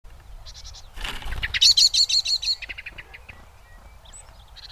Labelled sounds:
Common Blackbird (Turdus merula)
- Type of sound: alarm call
- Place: espartinas, sevilla, andalucía, Spain
- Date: 2017-02-26